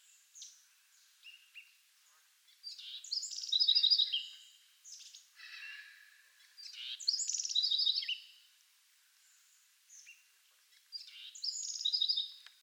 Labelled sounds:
House Wren (Troglodytes aedon)
- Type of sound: song